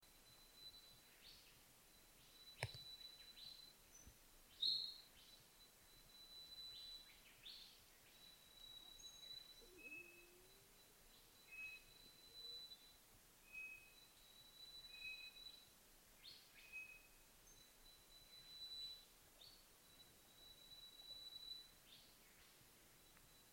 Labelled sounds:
Fernwren (Oreoscopus gutturalis)
- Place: Mt. Lewis, Julatten, Queensland, Australia
- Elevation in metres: 1000
- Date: 2021-04-08 09:30
- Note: A bird calling repeatedly in the rainforest